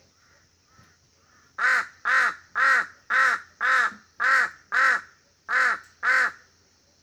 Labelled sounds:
Large-billed Crow (Corvus macrorhynchos)
- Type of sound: call
- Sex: male
- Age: adult
- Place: Gund Panah, Doudhpatther, India
- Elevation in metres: 2200
- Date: 2023-09-03 07:30
- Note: Crow was curious and huge. Was scandalised and flew away when I played its own call back to it